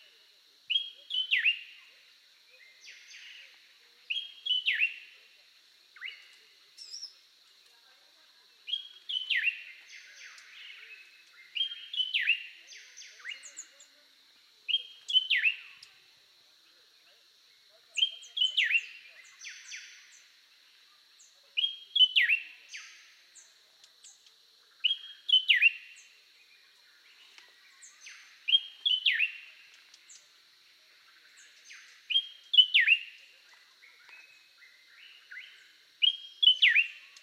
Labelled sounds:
Kretschmer's Longbill (Macrosphenus kretschmeri)
- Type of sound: song